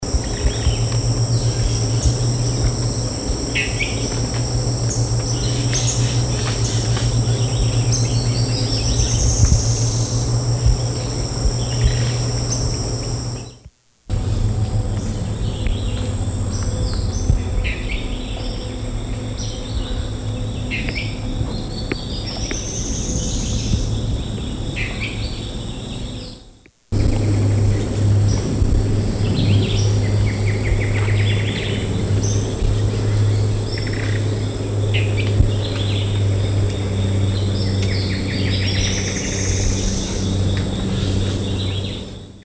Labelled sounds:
Chestnut-shouldered Antwren (Euchrepomis humeralis)
- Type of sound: song
- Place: Orellana: 'Maxus' road km 37 (27 km SSE Pompeya), Ecuador
- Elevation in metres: 250
- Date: 1994-11-08